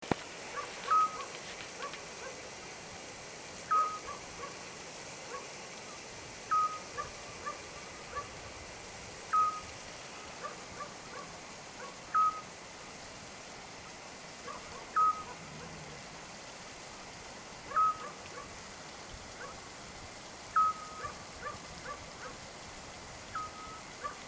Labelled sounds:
Eurasian Scops Owl (Otus scops)
- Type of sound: song
- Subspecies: pulchellus
- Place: Zhabagly, Tulkibas, South Kazakhstan, Kazakhstan
- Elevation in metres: 1900
- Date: 2014-05-14 03:30